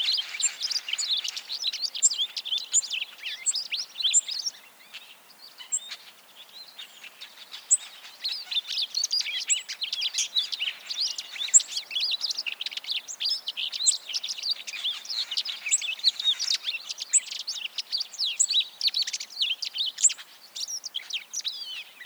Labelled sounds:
Yellow Canary (Crithagra flaviventris)
- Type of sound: song